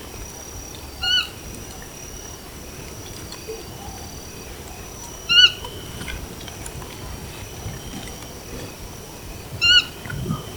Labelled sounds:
Stygian Owl (Asio stygius)
- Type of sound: song
- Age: adult
- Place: Aparecida de Goiânia, Goiás - Serra das areias, Brazil
- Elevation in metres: 1000
- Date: 2020-07-17 19:40